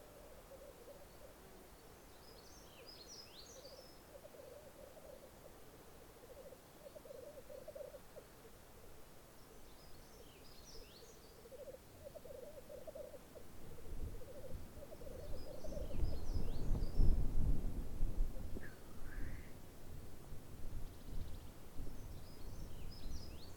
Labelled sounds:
Black Grouse (Lyrurus tetrix)
- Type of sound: song